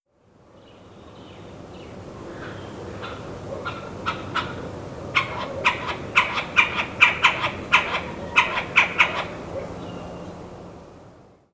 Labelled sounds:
Velasquez's Woodpecker (Melanerpes santacruzi)
- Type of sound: call
- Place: Xalapa Enríquez, Xalapa, Veracruz, Mexico
- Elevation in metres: 1400
- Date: 2015-11-05 09:30